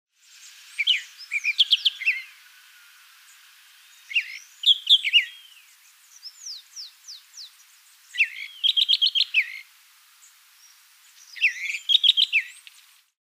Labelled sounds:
Tropical Mockingbird (Mimus gilvus)
- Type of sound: song
- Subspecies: antelius
- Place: Ceara, Brazil
- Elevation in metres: 0
- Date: 2012-11-30 06:30